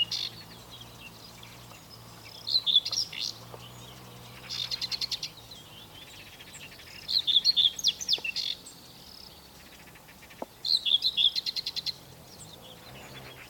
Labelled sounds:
Common Whitethroat (Curruca communis)